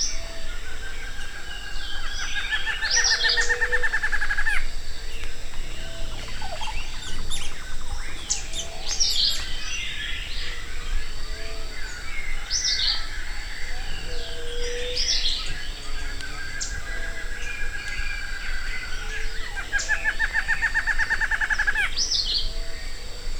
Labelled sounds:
Barred Antshrike (Thamnophilus doliatus)
- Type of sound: song
- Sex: female
- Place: Pooks Hill Lodge (near Springfield), Cayo District, Belize
- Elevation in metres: 90
- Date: 2023-04-22 06:13